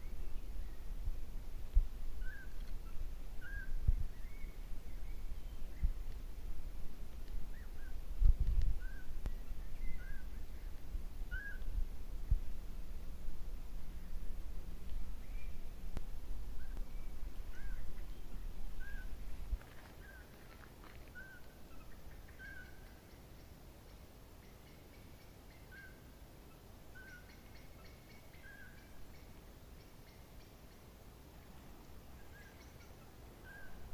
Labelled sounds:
Eurasian Pygmy Owl (Glaucidium passerinum)
- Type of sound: call